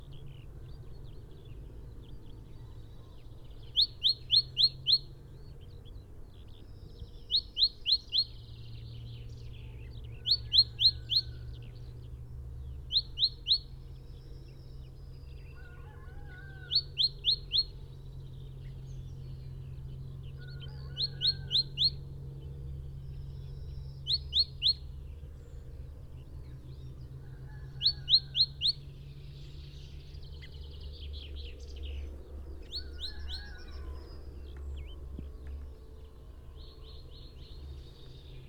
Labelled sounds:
Great Tit (Parus major)
- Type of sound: call
- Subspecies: newtoni
- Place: Ryedale District (near West Heslerton), North Yorkshire, England, United Kingdom
- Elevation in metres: 170
- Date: 2018-03-14 06:17